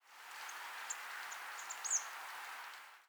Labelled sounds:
Marsh Tit (Poecile palustris)
- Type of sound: flight call
- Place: Bludesch, Bludenz, Vorarlberg, Austria
- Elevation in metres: 600
- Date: 2021-12-03 10:15